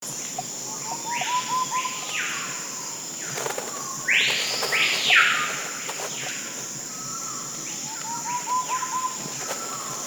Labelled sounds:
Tapajos Antpitta (Myrmothera subcanescens)
- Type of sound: song
- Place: Cujubim, Rondônia, Brazil
- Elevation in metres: 110
- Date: 2014-11-12 06:30
- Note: FCF1197 - Fonoteca Casa da Floresta